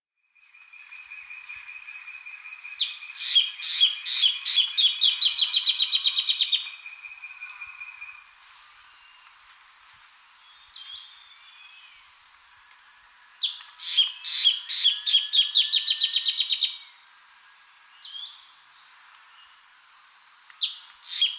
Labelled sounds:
Striated Antbird (Drymophila devillei)
- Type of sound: ID certainty 100%. (Archiv. tape 543 side A track 116 seq. A)
- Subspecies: devillei